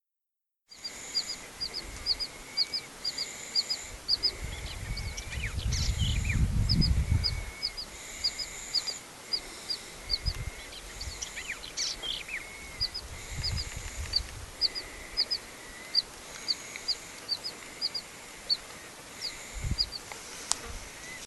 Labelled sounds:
Upcher's Warbler (Hippolais languida)
- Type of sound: song
- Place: Mt. Hermon, Israel
- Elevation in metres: 1900
- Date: 2013-06-12 10:00